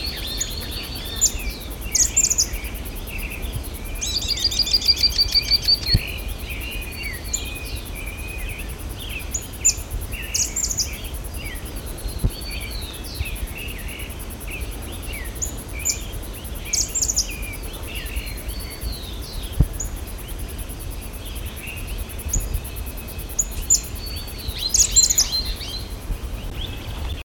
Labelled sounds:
Cattle Tyrant (Machetornis rixosa)
- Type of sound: dawn song